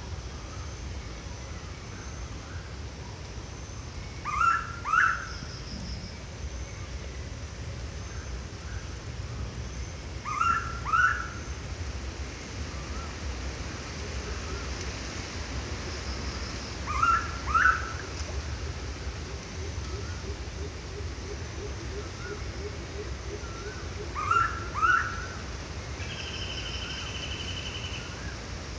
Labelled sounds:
Mangrove Pitta (Pitta megarhyncha)
- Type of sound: call